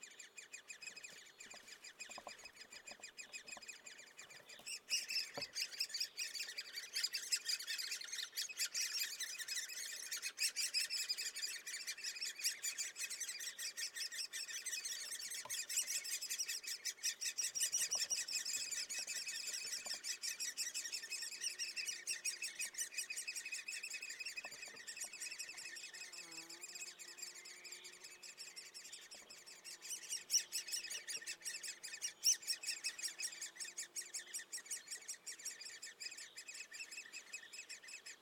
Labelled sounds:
Great Spotted Woodpecker (Dendrocopos major)
- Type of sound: begging call